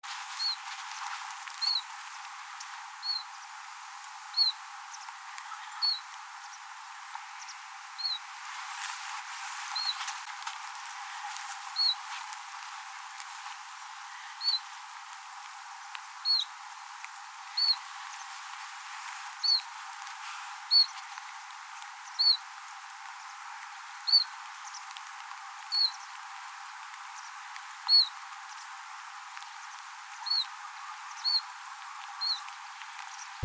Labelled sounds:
Common Chiffchaff (Phylloscopus collybita)
- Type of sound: call
- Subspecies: tristis
- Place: Cheboksary, gorod Cheboksary, Chuvash Republic, Russian Federation
- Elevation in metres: 140
- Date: 2014-09-07 10:00